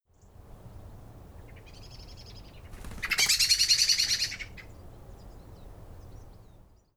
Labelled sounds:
Common Blackbird (Turdus merula)
- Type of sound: alarm call
- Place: Inishbofin, Galway, County Galway, Ireland
- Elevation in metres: 40
- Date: 2018-10-14 13:30
- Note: Alarm burst from a Blackbird among a soundtrack recorded remotely